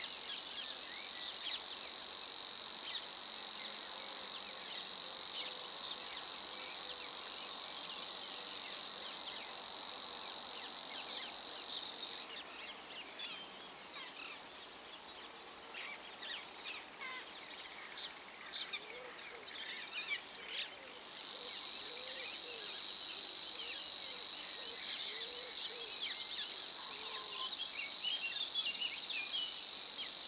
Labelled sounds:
Savi's Warbler (Locustella luscinioides)